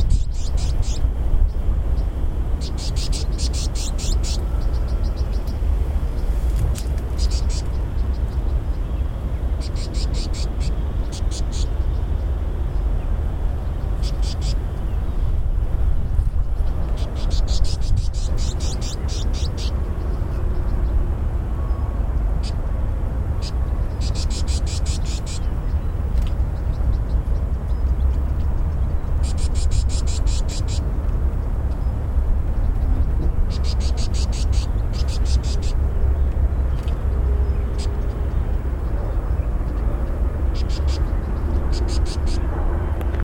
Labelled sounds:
Brown-winged Parrotbill (Sinosuthora brunnea)
- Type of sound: alarm call